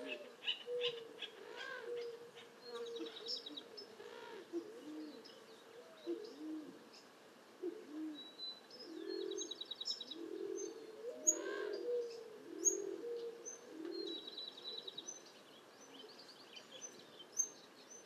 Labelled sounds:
Band-tailed Pigeon (Patagioenas fasciata)